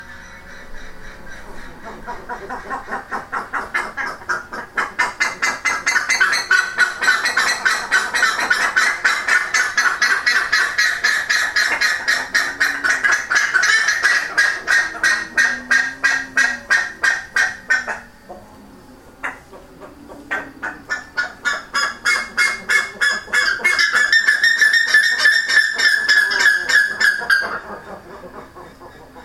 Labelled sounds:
Buff-necked Ibis (Theristicus caudatus)
- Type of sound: dawn song
- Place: Fazenda San Francisco, Miranda, Mato Grosso do Sul, Brazil
- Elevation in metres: 120
- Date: 2015-06-16 05:58